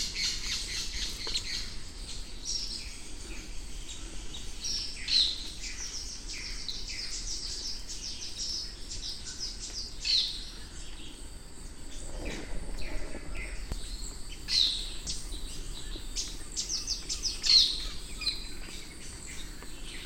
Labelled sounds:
Streak-capped Antwren (Terenura maculata)
- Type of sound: call